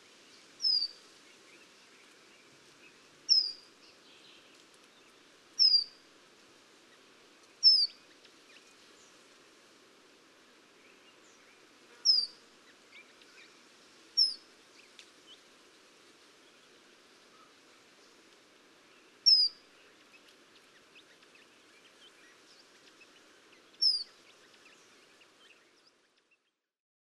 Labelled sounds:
Eastern Miombo Sunbird (Cinnyris manoensis)